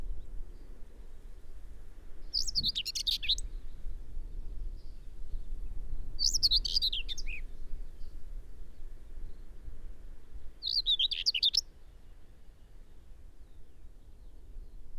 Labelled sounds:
Common Whitethroat (Curruca communis)
- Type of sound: song
- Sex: male
- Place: Ryedale District (near West Lutton), North Yorkshire, England, United Kingdom
- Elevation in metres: 90
- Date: 2015-05-21 07:18